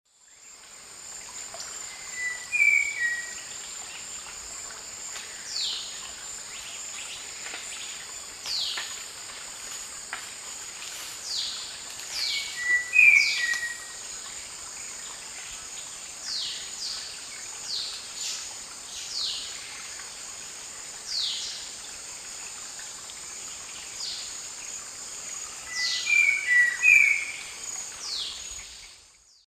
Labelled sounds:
Red-crowned Ant Tanager (Habia rubica)
- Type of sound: song
- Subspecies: rhodinolaema
- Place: Sucumbíos: 'La Selva Jungle Lodge', n bank Río Napo, Ecuador
- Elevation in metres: 220
- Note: Moore et al. 2013: Bird Sounds of Ecuador DVD Very similar to before playback